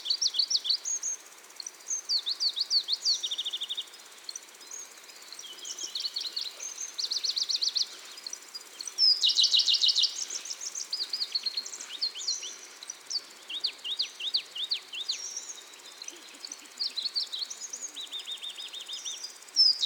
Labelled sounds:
Pallas's Leaf Warbler (Phylloscopus proregulus)